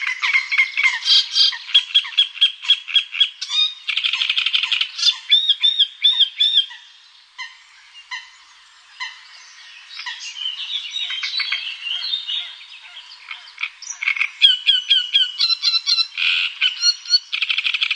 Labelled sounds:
Great Reed Warbler (Acrocephalus arundinaceus)
- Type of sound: song